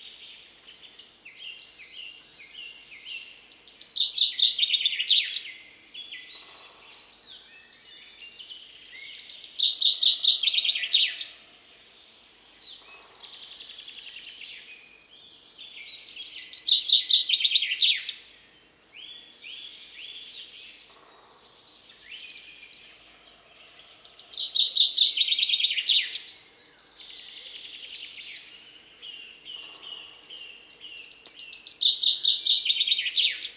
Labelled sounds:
Common Chaffinch (Fringilla coelebs)
- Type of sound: song